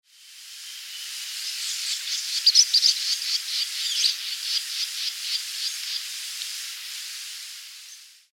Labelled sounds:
Barn Swallow (Hirundo rustica)
- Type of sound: song
- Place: Buenos Aires, Argentina
- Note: nido activo From Bird Sounds of Southern South America by Lopez-Lanus (2008)